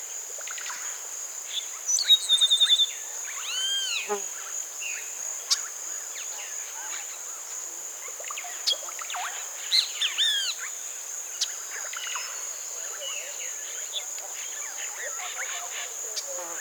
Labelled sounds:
Yellow-hooded Blackbird (Chrysomus icterocephalus)
- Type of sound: song
- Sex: male
- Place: Reserva Natural Palmarí, Rio Javarí, AM, Brazil
- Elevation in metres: 80
- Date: 2018-09-17 09:30